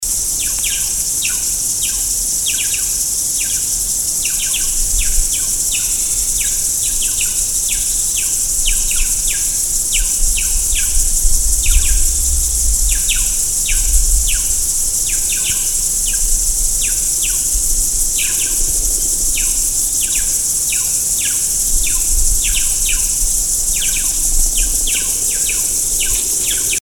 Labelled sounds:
Plush-crested Jay (Cyanocorax chrysops)
- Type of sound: call
- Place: Puerto Canoas, Iguazú, Misiones, Argentina
- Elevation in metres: 220
- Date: 2005-01-24 12:30